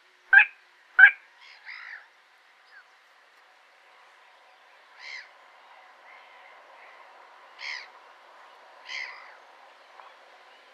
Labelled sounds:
Little Crake (Zapornia parva)
- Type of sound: song